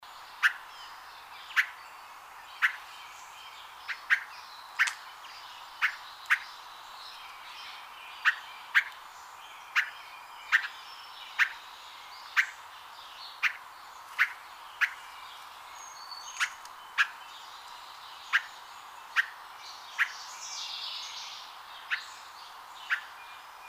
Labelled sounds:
Grey Catbird (Dumetella carolinensis)
- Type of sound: alarm call
- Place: Elkins Park, PA, United States
- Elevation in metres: 60
- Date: 2014-06-23 07:00